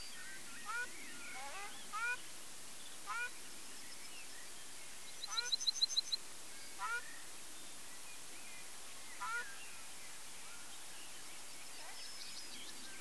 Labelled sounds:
Ruddy Shelduck (Tadorna ferruginea)